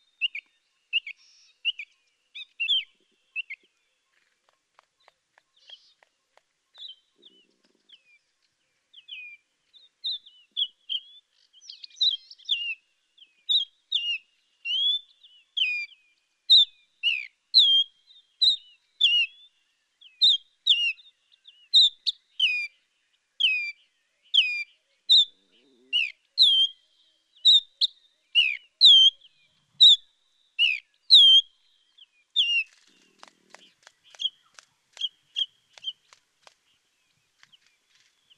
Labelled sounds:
Angolan Lark (Mirafra angolensis)
- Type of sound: song